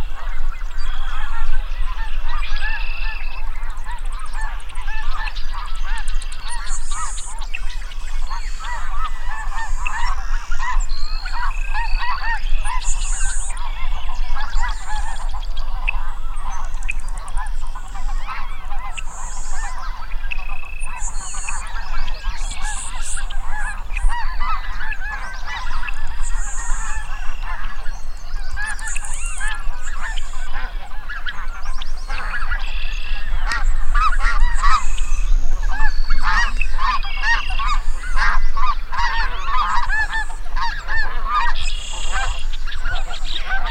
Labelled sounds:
Snow Goose (Anser caerulescens)
- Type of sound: calls in flight